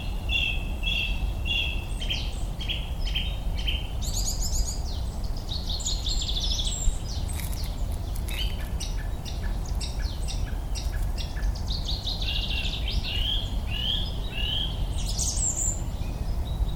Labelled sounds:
Song Thrush (Turdus philomelos)
- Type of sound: song